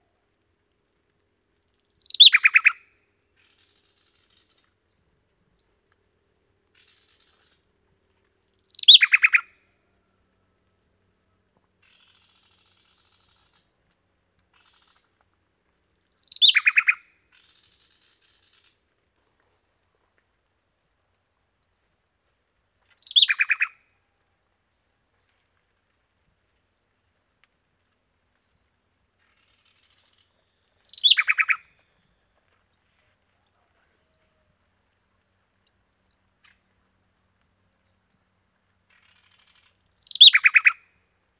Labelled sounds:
Bay Wren (Cantorchilus nigricapillus)
- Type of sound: call